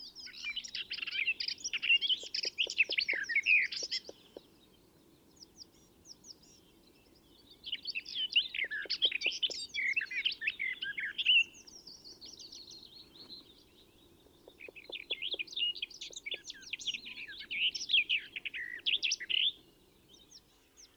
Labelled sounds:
Garden Warbler (Sylvia borin)
- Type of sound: song